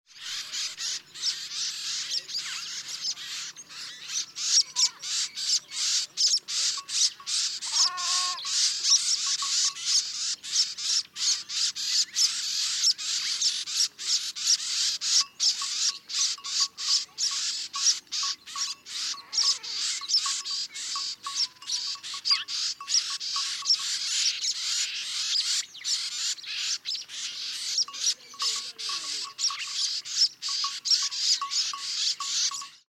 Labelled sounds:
Cut-throat Finch (Amadina fasciata)